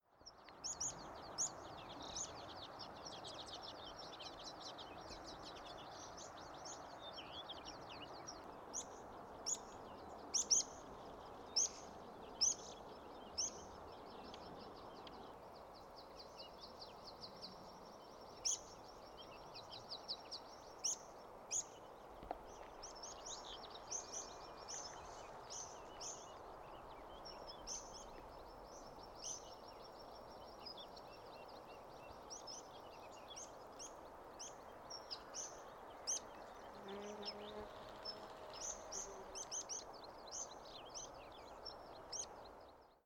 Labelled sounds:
Water Pipit (Anthus spinoletta)
- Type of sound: call
- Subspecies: spinoletta
- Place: Passo Gardena, Trentino-Alto Adige, Italy
- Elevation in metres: 2200
- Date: 2022-06-23 06:00